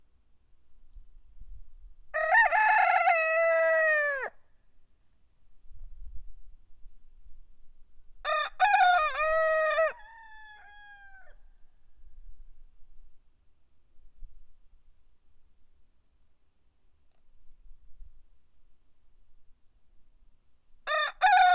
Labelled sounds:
Red Junglefowl (Gallus gallus)
- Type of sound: song
- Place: Couffé, Loire-Atlantique, Pays de la Loire, France
- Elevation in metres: 20
- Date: 2015-11-10 07:10